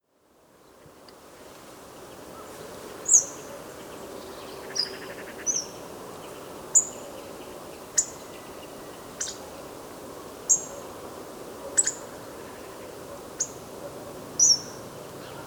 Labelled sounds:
Hawfinch (Coccothraustes coccothraustes)
- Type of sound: call
- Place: Bagnolo San Vito, Mantova, Lombardia, Italy
- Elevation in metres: 20
- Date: 2015-02-01 10:30